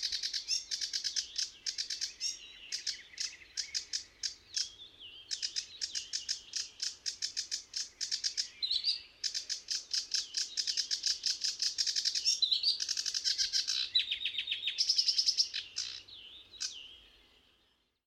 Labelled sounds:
Sedge Warbler (Acrocephalus schoenobaenus)
- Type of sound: song